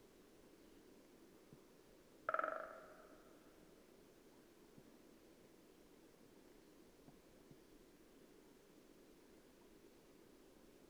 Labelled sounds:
Great Spotted Woodpecker (Dendrocopos major)
- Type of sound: drumming